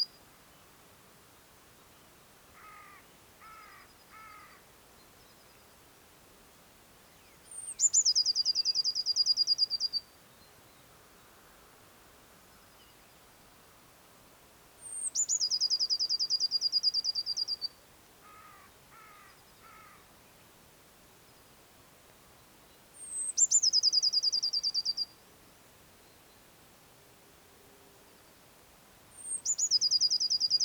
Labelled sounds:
Eurasian Blue Tit (Cyanistes caeruleus)
- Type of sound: song